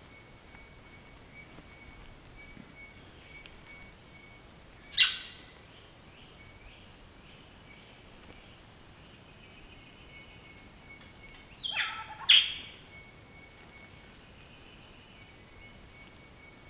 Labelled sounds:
Tooth-billed Bowerbird (Scenopoeetes dentirostris)
- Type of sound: song